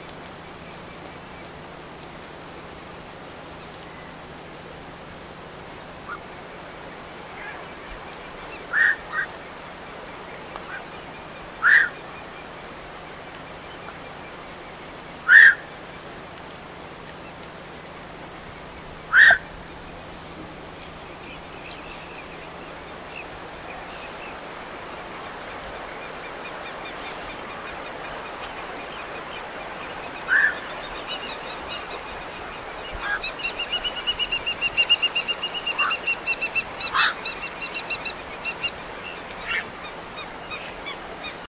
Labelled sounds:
Black-crowned Night Heron (Nycticorax nycticorax)
- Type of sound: call